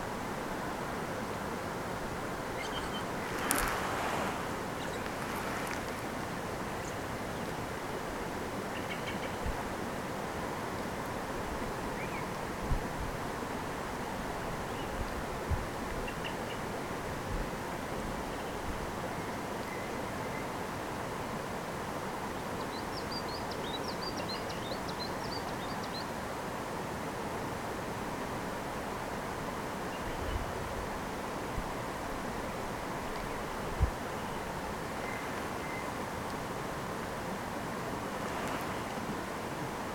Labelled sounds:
Dusky Thrush (Turdus eunomus)
- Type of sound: song
- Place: Momskiy Natsional'nyy Ulus, Sakha Republic, Russian Federation
- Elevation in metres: 480
- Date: 2021-06-14 22:00